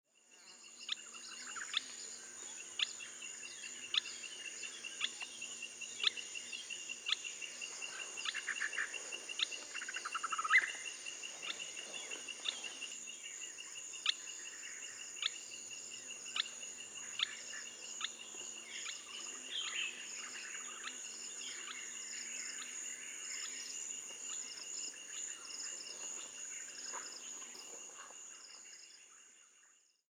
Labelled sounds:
Red-chested Goshawk (Accipiter toussenelii)
- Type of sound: flight call
- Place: Kakum NP, Ghana
- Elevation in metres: 140
- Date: 2017-11-05 08:20